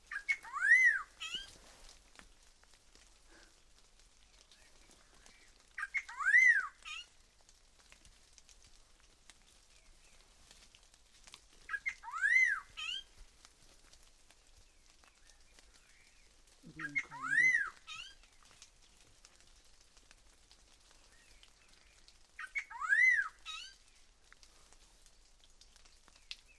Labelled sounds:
Great Parrotbill (Conostoma aemodium)
- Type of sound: song